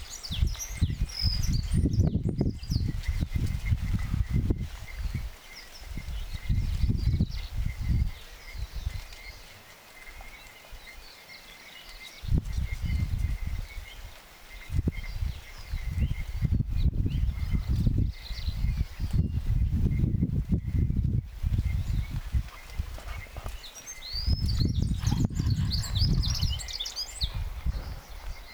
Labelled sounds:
Cape Canary (Serinus canicollis)
- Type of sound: call